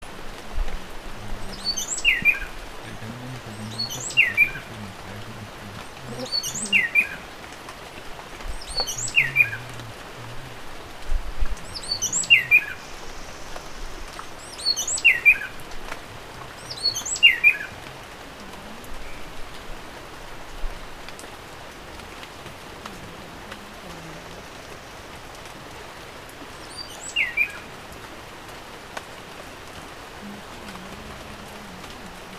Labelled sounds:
Grey-breasted Wood Wren (Henicorhina leucophrys)
- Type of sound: song
- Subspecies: brunneiceps
- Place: El Cairo, Valle del Cauca, Colombia
- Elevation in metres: 1996
- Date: 2017-05-21 12:08
- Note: Same bird from XC371670, XC371626, XC371624